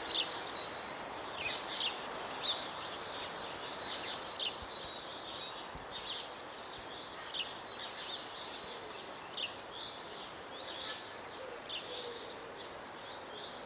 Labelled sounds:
Common Redstart (Phoenicurus phoenicurus)